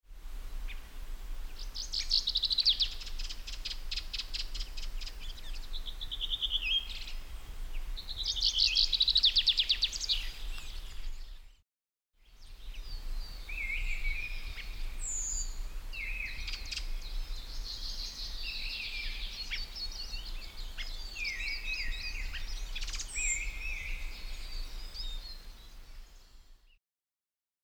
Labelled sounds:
Redwing (Turdus iliacus)
- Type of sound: call, song
- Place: Gmina Lipowiec Kościelny, mławski, mazowieckie, Poland
- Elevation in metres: 160
- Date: 2017-04-02 12:00